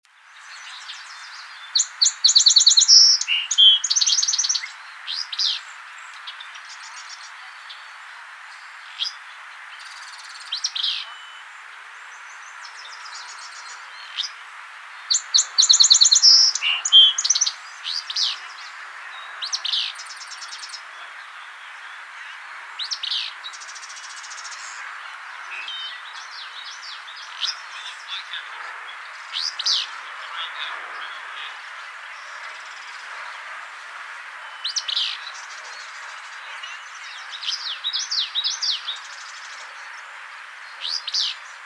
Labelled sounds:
Willow Flycatcher (Empidonax traillii)
- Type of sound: call, song
- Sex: male
- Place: Vanport Wetlands, North Porthland, Multnomah County, Oregon, United States
- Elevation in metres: 0
- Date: 2019-06-02 09:57